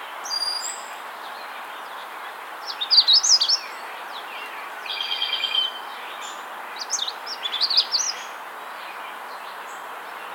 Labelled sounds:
Magnolia Warbler (Setophaga magnolia)
- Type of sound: song